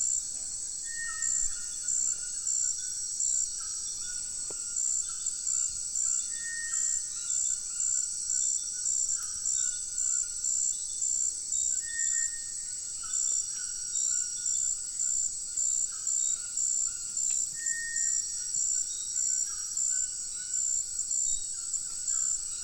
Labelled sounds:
Cinereous Tinamou (Crypturellus cinereus)
- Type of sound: song